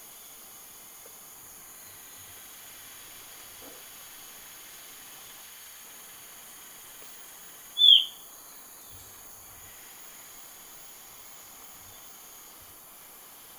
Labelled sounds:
Ochre-breasted Antpitta (Grallaricula flavirostris)
- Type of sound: Song